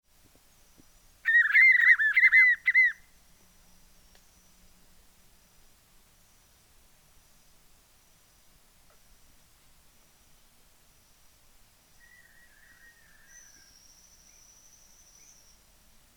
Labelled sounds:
Caatinga Puffbird (Nystalus maculatus)
- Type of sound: duet, song
- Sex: female, male
- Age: adult
- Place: Lençóis, State of Bahia, Brazil
- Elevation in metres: 340
- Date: 2020-07-22 07:30